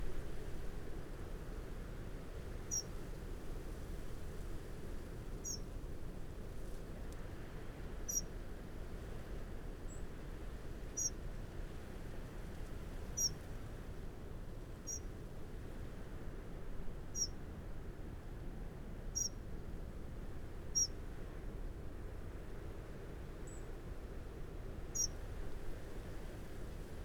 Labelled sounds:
Dunnock (Prunella modularis)
- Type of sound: call
- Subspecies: modularis
- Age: adult
- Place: Ryedale District (near West Lutton), North Yorkshire, England, United Kingdom
- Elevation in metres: 90
- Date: 2020-10-25 08:36